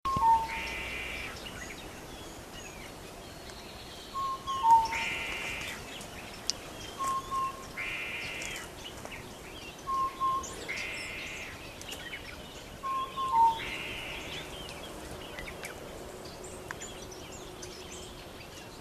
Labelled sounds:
Ethiopian Boubou (Laniarius aethiopicus)
- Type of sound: call, duet
- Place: Born Free, Menagesha town, Ethiopia
- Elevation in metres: 2531
- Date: 2010-02-21